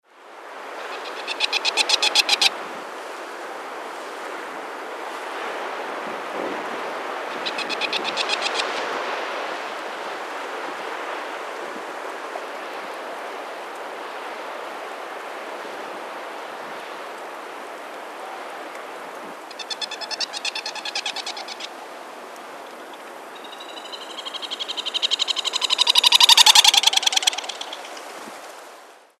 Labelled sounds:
Herald Petrel (Pterodroma heraldica)
- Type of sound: call
- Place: Motu, Isla de Pascua-Easter Island, Chile
- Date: 2003-03-04